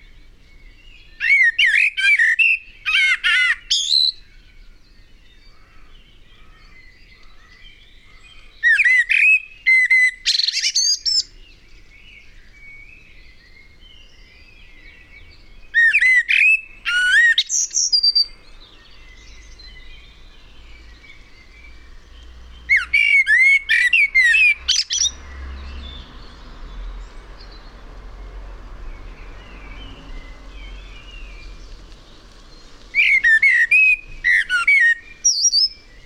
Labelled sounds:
Common Blackbird (Turdus merula)
- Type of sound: song